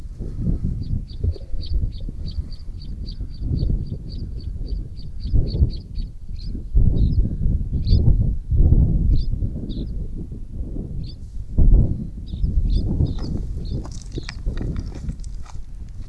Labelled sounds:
White-winged Snowfinch (Montifringilla nivalis)
- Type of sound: alarm call, call
- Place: Yahyalı, Kayseri, Turkey
- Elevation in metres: 2200
- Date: 2019-06-06 11:30